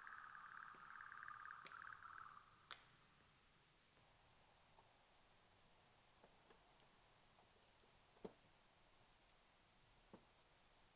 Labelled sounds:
European Nightjar (Caprimulgus europaeus)